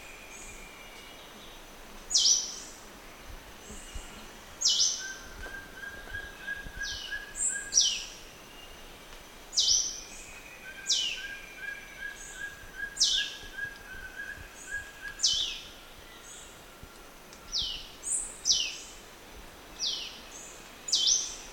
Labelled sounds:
White-winged Shrike-Tanager (Lanio versicolor)
- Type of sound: song